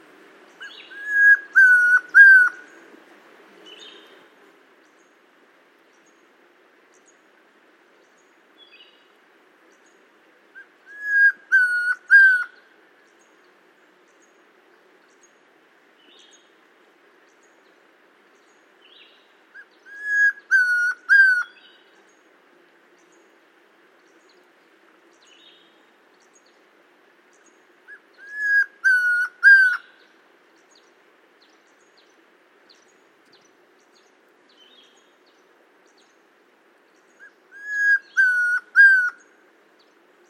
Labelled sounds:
Chestnut-crowned Antpitta (Grallaria ruficapilla)
- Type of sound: song
- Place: Cesar, Manaure, Serranía del Perijá, arriba de El Cinco, Colombia
- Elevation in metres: 2750
- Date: 2016-12-14 10:30